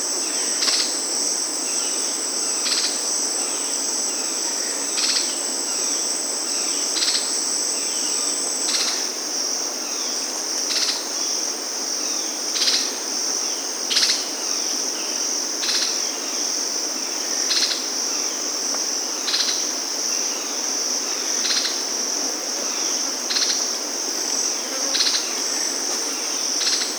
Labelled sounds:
Ocellated Woodcreeper (Xiphorhynchus ocellatus)
- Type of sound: call